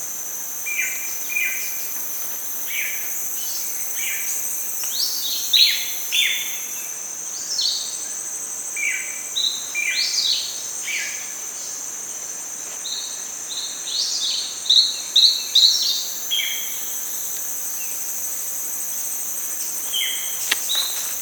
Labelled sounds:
Scarlet-rumped Cacique (Cacicus microrhynchus)
- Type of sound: call
- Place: Pipeline road, Panama
- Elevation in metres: 60
- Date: 2018-03-24 14:00